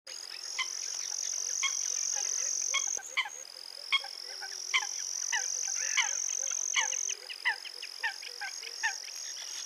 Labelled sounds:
Eurasian Coot (Fulica atra)
- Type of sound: call
- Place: brazo del este, sevilla, andalucía, Spain
- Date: 2016-03-29